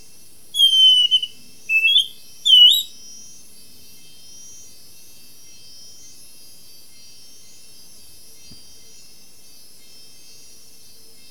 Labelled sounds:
Brown-winged Schiffornis (Schiffornis turdina)
- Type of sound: song
- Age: adult
- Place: Sinop, Mato Grosso, Estrada Clotilde, Brazil
- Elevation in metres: 380
- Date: 2022-09-20 17:16
- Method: in the hand